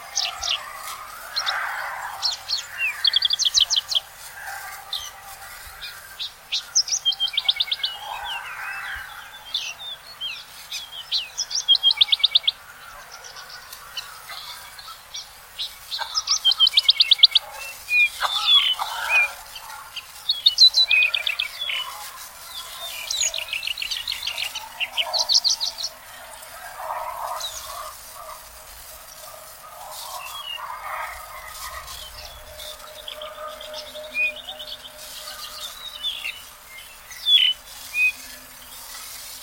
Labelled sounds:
Horsfield's Bush Lark (Mirafra javanica)
- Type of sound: song